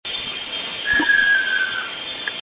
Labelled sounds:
Southern Bentbill (Oncostoma olivaceum)
- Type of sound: song
- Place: Canopy Tower, Panama
- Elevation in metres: 240
- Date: 2001-05-20